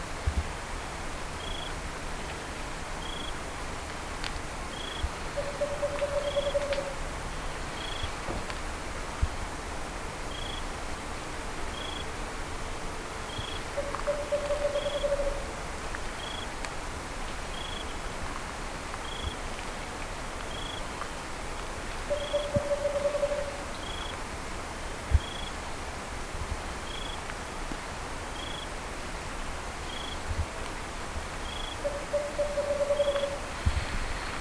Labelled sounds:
Western Screech Owl (Megascops kennicottii)
- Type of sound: call